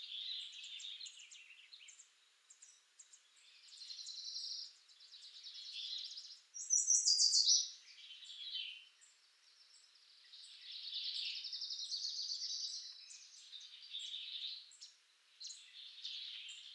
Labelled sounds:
American Yellow Warbler (Setophaga aestiva)
- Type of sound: song